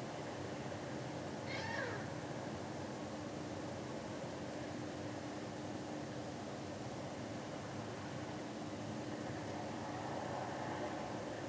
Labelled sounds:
Mediterranean Gull (Ichthyaetus melanocephalus)
- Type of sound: nocturnal flight call